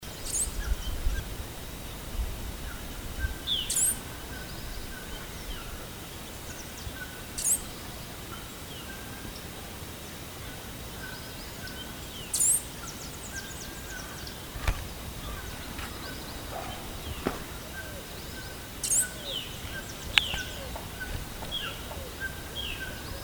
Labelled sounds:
Swallow Tanager (Tersina viridis)
- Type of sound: song
- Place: Puerto Lopez, Meta, Colombia
- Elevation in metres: 170
- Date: 2013-03-06 09:30